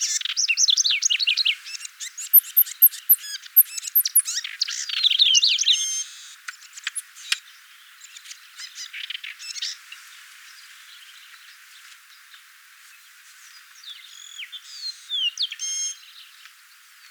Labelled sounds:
House Wren (Troglodytes aedon)